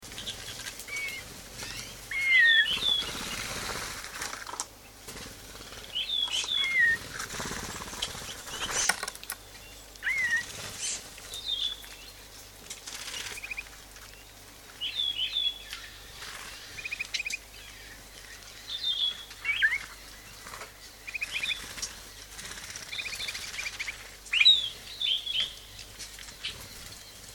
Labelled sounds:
Pine Grosbeak (Pinicola enucleator)
- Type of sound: call, song
- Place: Neljän Tuulen Tupa, Lapland, Finland
- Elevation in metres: 170
- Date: 2019-07-18 02:30
- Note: Both call types. Not sure if the mournful call is Pine Grosbeak or Siberian Jay